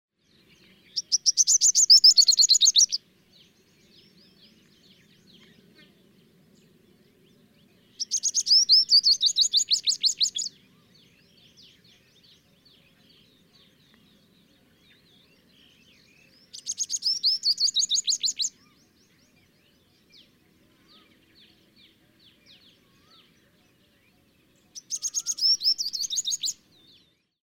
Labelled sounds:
Purple Sunbird (Cinnyris asiaticus)
- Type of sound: song
- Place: Sultanpur Bird Sanctuary, India
- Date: 2019-04-05 08:00